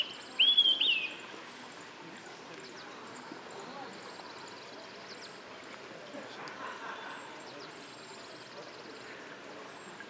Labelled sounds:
Olive-sided Flycatcher (Contopus cooperi)
- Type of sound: song
- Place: Cypress Mountain, Canada
- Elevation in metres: 900
- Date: 2019-07-20 08:30
- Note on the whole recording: The bird sang on the top of a fir tree